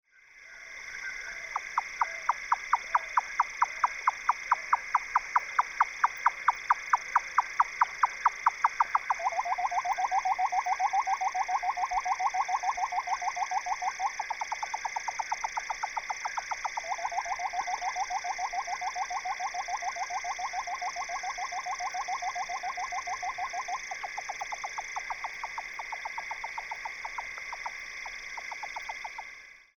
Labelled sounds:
Swamp Nightjar (Caprimulgus natalensis)
- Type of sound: song
- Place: Mutinondo Wilderness area, Northern Province, Zambia
- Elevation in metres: 1500
- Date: 2021-10-13